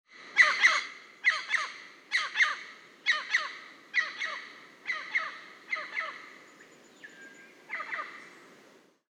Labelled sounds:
Southern Mealy Amazon (Amazona farinosa)
- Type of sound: call
- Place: Mozeskreek area, W Suriname, Suriname
- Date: 2014-03-12 07:45